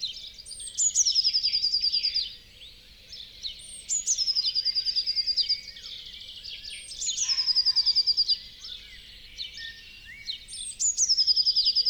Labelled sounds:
Eurasian Blue Tit (Cyanistes caeruleus)
- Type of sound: song